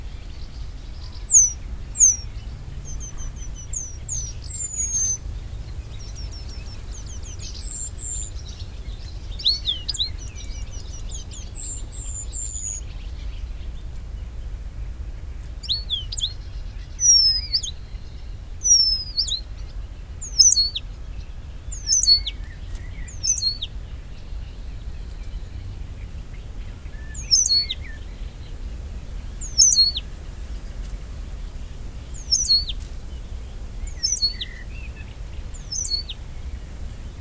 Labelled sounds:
Eurasian Penduline Tit (Remiz pendulinus)
- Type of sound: call, song
- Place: Jakubovské rybníky, Slovakia
- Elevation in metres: 147
- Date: 2012-05-16 19:29